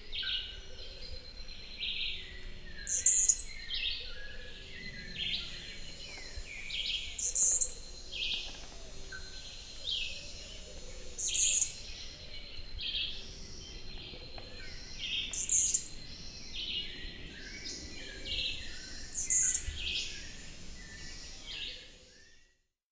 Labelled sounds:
Uniform Finch (Haplospiza unicolor)
- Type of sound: song